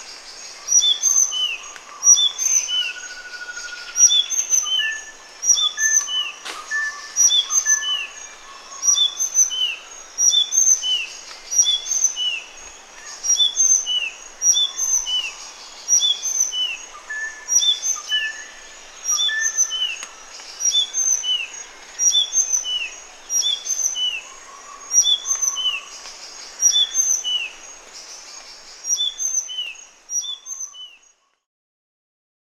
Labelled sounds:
Sunda Blue Flycatcher (Cyornis caerulatus)
- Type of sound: song